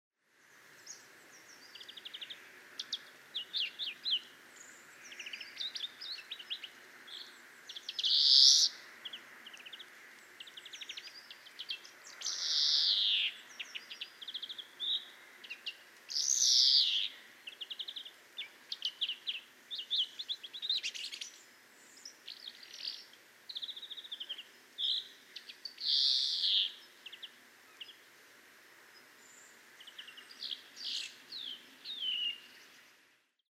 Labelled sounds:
European Greenfinch (Chloris chloris)
- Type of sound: song
- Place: Keerbergen, Vlaams-Brabant, Vlaanderen, Belgium
- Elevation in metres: 20
- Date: 2018-02-07 11:00